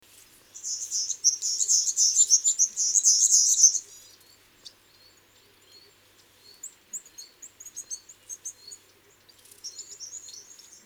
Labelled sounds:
Black-winged Red Bishop (Euplectes hordeaceus)
- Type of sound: call, song
- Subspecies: craspedopterus
- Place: Gibe Gorge, Ethiopia
- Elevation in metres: 1600
- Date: 2015-01-12 08:50
- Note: song from a non-breeding plumaged (probable male) bird that was part of a small flock in a weed-choked drainage through disturbed thornscrub